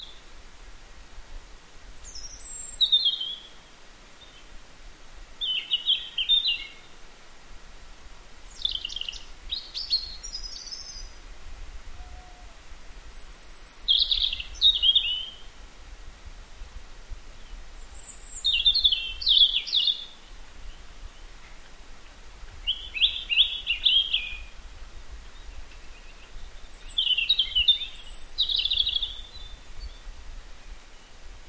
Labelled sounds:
European Robin (Erithacus rubecula)
- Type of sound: Song
- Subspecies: rubecula
- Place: Lugas, Villaviciosa, Asturias, Spain
- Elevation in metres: 220
- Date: 2009-04-08 23:00